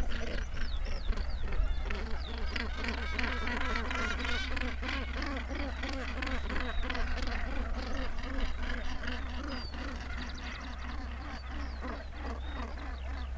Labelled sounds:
Northern Gannet (Morus bassanus)